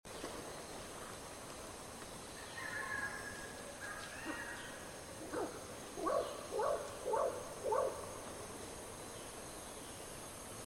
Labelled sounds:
Red-knobbed Imperial Pigeon (Ducula rubricera)
- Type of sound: call
- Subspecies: rufigula
- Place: Isaisao Resort near Suavanao, Isabel Province, Solomon Islands
- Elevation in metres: 40
- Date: 2014-09-17 11:00
- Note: Calling in forest on the ridge behind the lodge